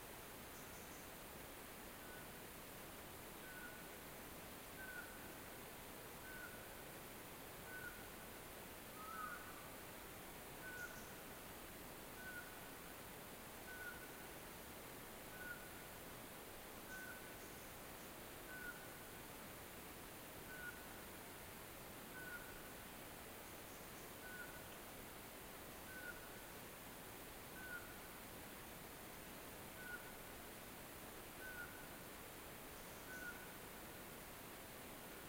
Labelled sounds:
Eurasian Pygmy Owl (Glaucidium passerinum)
- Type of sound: song
- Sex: male
- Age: adult
- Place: Dubrava, Brescki rajon, Brest Region, Belarus
- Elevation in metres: 160
- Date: 2021-09-12 06:35